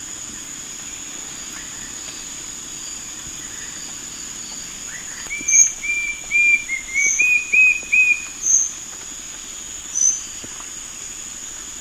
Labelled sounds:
Banded Bay Cuckoo (Cacomantis sonneratii)
- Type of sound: song
- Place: Lower Kinabatangan River, Sabah, Borneo, Malaysia
- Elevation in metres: 10
- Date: 2015-11-11 16:00